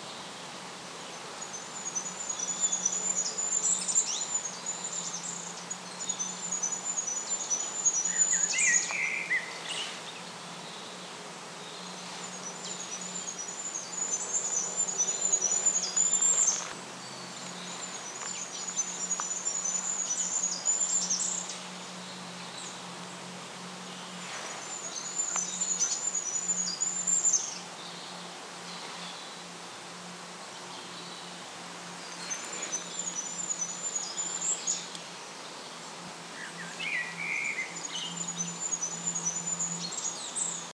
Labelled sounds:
Goldcrest (Regulus regulus)
- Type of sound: song